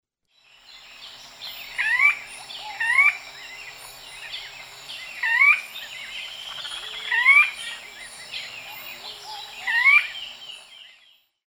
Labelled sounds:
Ruddy Foliage-gleaner (Clibanornis rubiginosus)
- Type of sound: song
- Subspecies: nigricauda
- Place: Esmeraldas: Playa de Oro, village and vicinity, Río Santiago, Ecuador
- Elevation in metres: 60
- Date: 1997-11-22